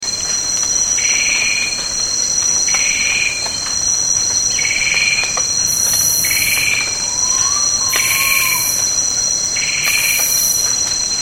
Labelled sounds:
Grey-backed Tailorbird (Orthotomus derbianus)
- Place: Mount Makiling, Luzon, Philippines
- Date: 2009-04-19 06:00